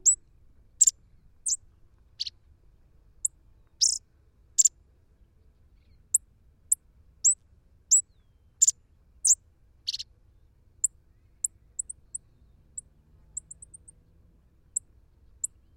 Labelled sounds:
Botteri's Sparrow (Peucaea botterii)